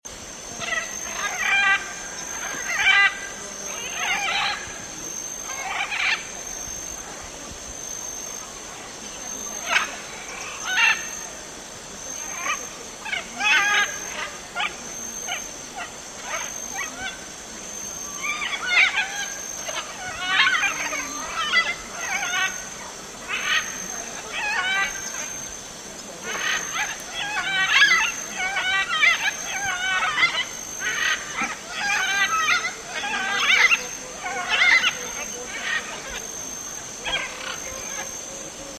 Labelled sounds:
Blue-and-yellow Macaw (Ara ararauna)
- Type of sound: call
- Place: Iwokrama Forest, Guyana
- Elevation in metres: 80
- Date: 2008-07-29 07:00
- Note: Perched birds